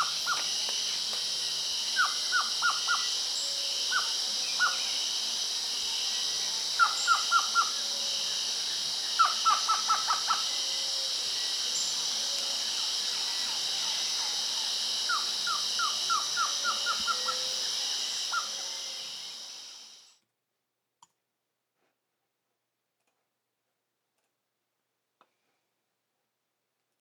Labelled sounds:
Green-backed Trogon (Trogon viridis)
- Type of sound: song